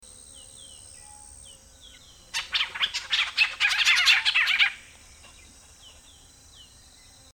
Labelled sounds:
Yellow-throated Leaflove (Atimastillas flavicollis)
- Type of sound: call
- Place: Ntanda Cottage, Chingola, Copperbelt Province, Zambia
- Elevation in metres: 1300
- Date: 2024-01-06